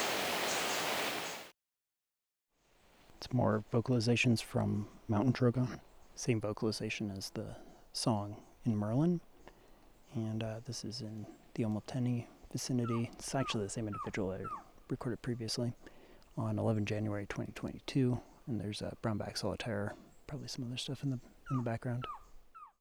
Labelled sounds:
Mountain Trogon (Trogon mexicanus)
- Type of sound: song